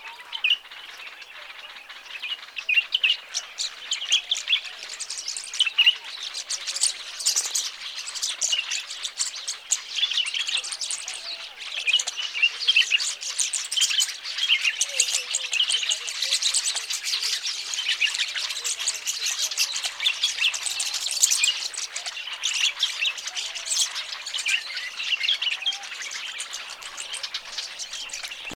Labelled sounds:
Rosy Starling (Pastor roseus)
- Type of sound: song